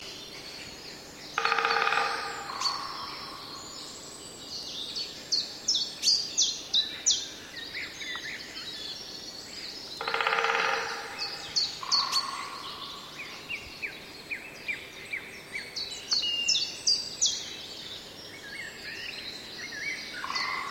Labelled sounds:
Great Spotted Woodpecker (Dendrocopos major)
- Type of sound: drumming
- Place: Kotten, Winterswijk, Gelderland, Netherlands
- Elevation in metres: 40
- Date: 2017-03-26 08:00